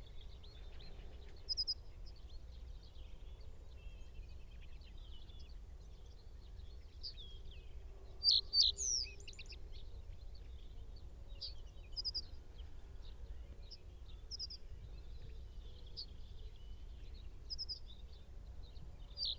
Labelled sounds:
Common Reed Bunting (Emberiza schoeniclus)
- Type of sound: song